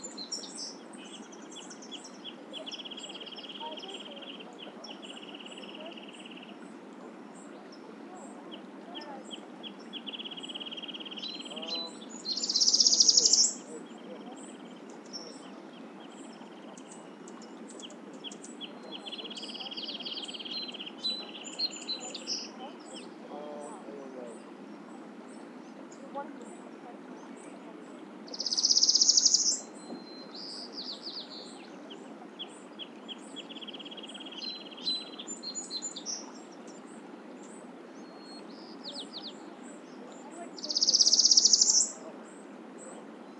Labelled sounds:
Northern Parula (Setophaga americana)
- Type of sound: song